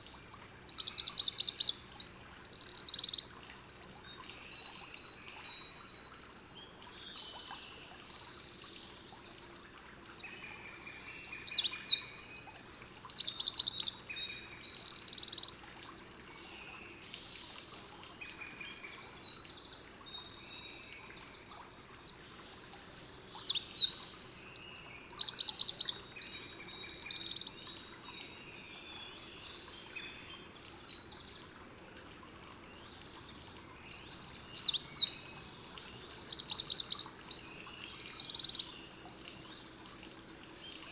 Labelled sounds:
Eurasian Wren (Troglodytes troglodytes)
- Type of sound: song